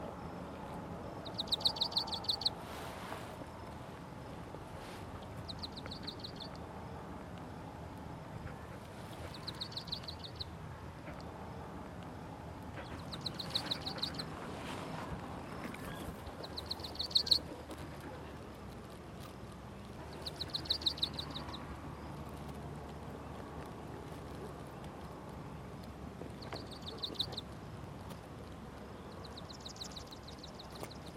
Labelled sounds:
Long-tailed Widowbird (Euplectes progne)
- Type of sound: call
- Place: Grahamstown, Western District, Eastern Cape, South Africa
- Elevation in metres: 650
- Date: 2016-09-20 16:00
- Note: Bird seen in full breeding plumage, with long tail, sitting and calling from a small shrub surrounded by grasslands